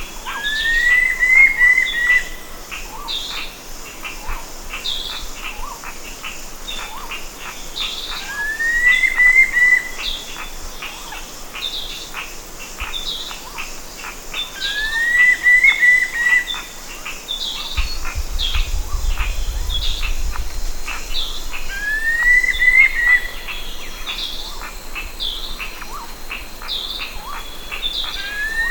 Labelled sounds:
Red-tailed Laughingthrush (Trochalopteron milnei)
- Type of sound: song